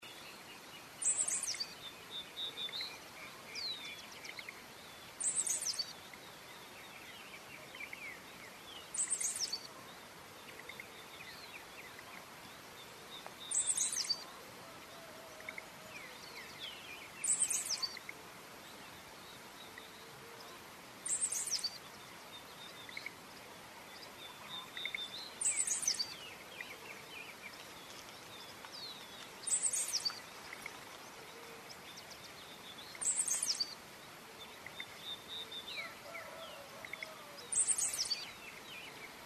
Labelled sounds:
Dull-colored Grassquit (Asemospiza obscura)
- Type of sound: song
- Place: Carretera Nueva Fátima - Portachuelo, Sozoranga, Loja, Ecuador
- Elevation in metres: 1500
- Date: 2011-04-05 10:00